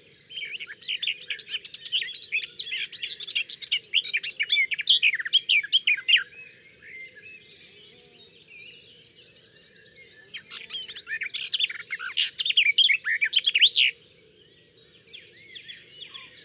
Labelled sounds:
Garden Warbler (Sylvia borin)
- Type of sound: song